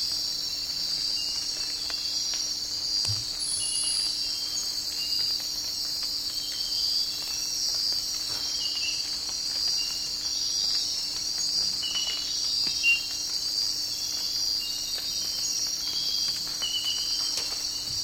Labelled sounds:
Spectacled Owl (Pulsatrix perspicillata)